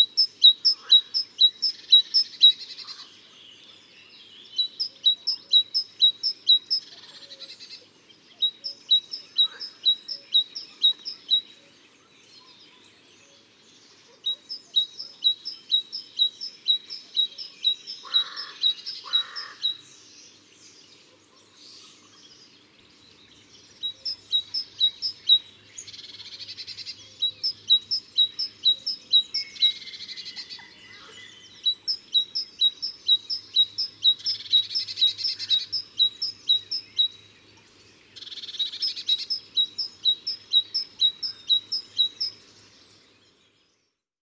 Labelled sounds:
Great Tit (Parus major)
- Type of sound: song